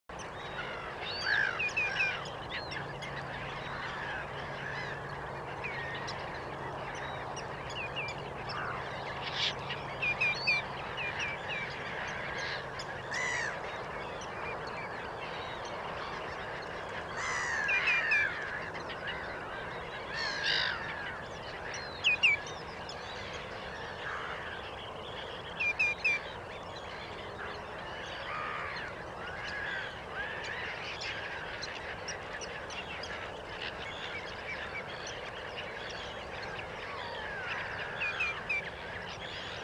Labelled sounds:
Common Greenshank (Tringa nebularia)
- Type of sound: call, flight call
- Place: Oare, Kent, England, United Kingdom
- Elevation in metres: 0
- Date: 2015-08-07 08:00
- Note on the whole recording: Various calls from high tide roost